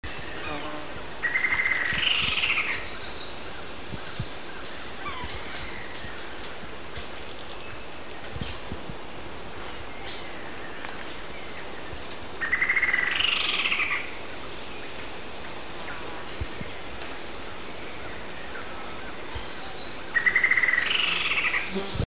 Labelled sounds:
Rusty-winged Antwren (Herpsilochmus frater)
- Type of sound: duet?
- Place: Clandestine Chacra I, Cord. Vaquero, San Martin, Peru
- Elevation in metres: 1000
- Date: 2005-08-02
- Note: score for duet as a whole